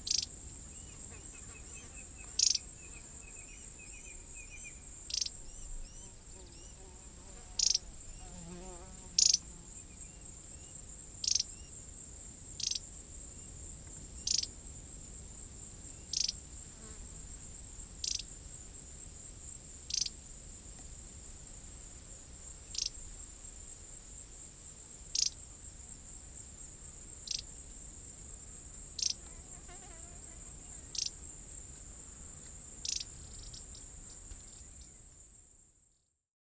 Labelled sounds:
Long-billed Crombec (Sylvietta rufescens)
- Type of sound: call